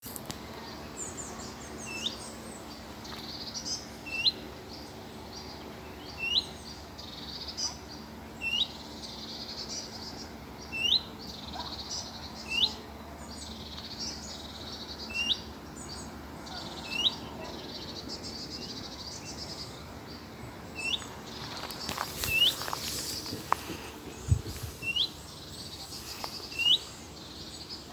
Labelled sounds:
Willow Warbler (Phylloscopus trochilus)
- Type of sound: call
- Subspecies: trochilus
- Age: adult
- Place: Svinninge, Österåker Municipality, Stockholms län, Sweden
- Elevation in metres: 30
- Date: 2023-06-24 15:53